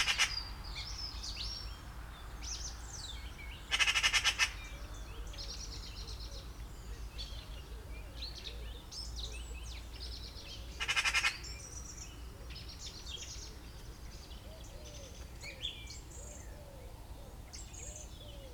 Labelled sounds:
Eurasian Magpie (Pica pica)
- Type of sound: call